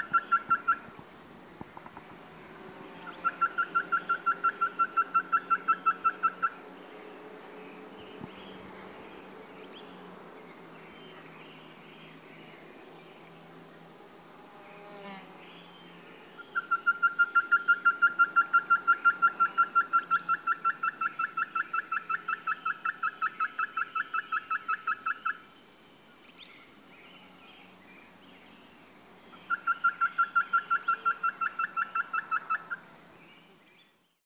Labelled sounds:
Pacific Pygmy Owl (Glaucidium peruanum)
- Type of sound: song